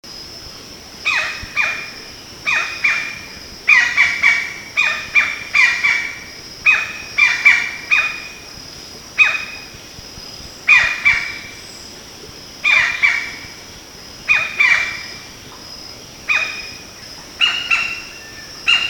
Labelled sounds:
White-bellied Woodpecker (Dryocopus javensis)
- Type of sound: call
- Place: Pasoh Forest Reserve, Negeri Sembilan, Malaysia
- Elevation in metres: 90
- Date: 1984-08-05 12:30